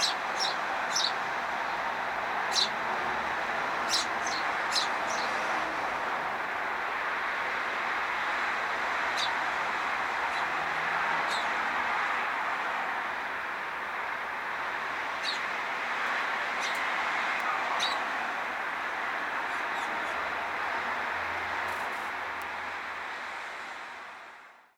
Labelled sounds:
House Sparrow (Passer domesticus)
- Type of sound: call